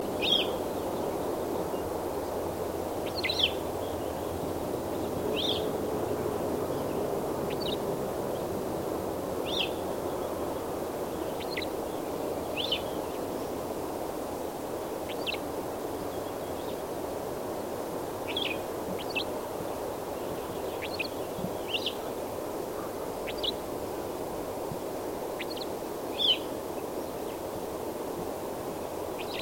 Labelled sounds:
Cassin's Finch (Haemorhous cassinii)
- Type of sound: song
- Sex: female
- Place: Buckhorn Campground, San Gabriel Mountains, Los Angeles County, California, United States
- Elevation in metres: 2000
- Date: 2015-04-24 08:51
- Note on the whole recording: Recorded in an open area just west of the Buckhorn campground at a range of about 8 meters. Trees in the area: Jeffrey pine, incense cedar, white fir, white alder, canyon live oak, and sugar pine. Conditions were were moderately windy. Equipment: Olympus LS-10, Sennheiser ME62 microphone, and a Telinga 22 inch dish. Modifications to the file: cropped